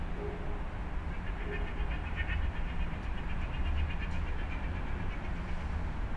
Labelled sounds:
Common Shelduck (Tadorna tadorna)
- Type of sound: nocturnal flight call
- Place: Dunkerque, Nord, Hauts-de-France, France
- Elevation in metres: 10
- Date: 2023-03-24 20:05